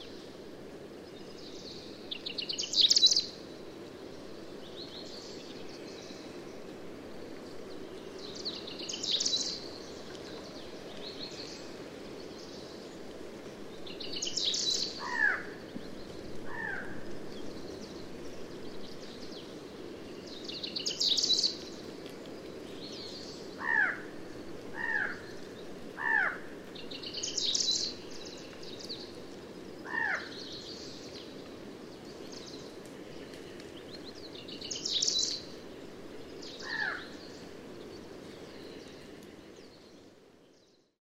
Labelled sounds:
Fan-tailed Raven (Corvus rhipidurus)
- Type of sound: call